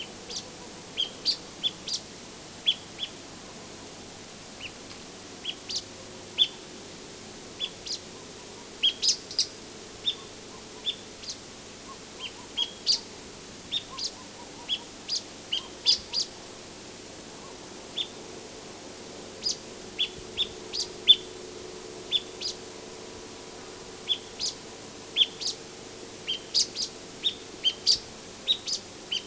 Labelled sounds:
Bar-throated Minla (Actinodura strigula)
- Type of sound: call
- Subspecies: strigula
- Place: Lalitpur (near Godawari), Bagmati, Central Development Region, Nepal
- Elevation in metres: 2300
- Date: 1987-01-18 11:00
- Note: Small party in undergrowth, along the road